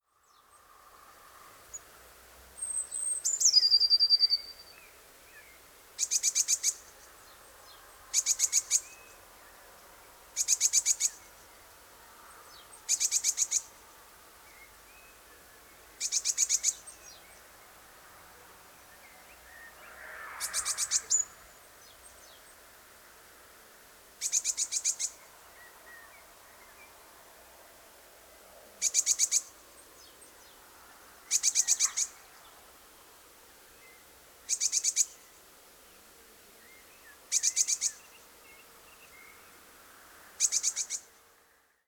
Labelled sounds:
Eurasian Blue Tit (Cyanistes caeruleus)
- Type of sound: call
- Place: Arrondissement de Poitiers (near Coussay), Vienne, Nouvelle-Aquitaine, France
- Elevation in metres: 90
- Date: 2014-03-17 18:00